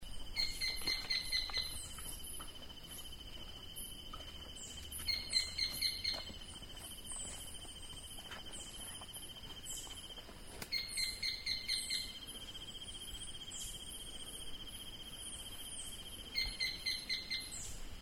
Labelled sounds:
Western Woodhaunter (Automolus virgatus)
- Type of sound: call
- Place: RNA Arrierito Antioqueno, Anori, Antioquia, Colombia
- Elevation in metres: 1700
- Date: 2011-07-24 10:00